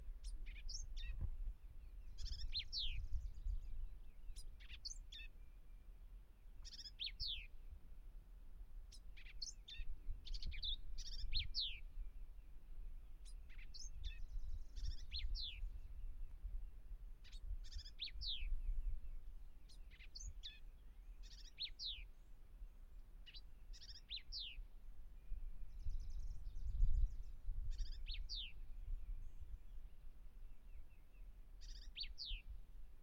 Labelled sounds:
Black-capped Vireo (Vireo atricapilla)
- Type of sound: song
- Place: Lawton, Comanche County, Oklahoma, United States
- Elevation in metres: 750
- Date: 2019-05-12 06:30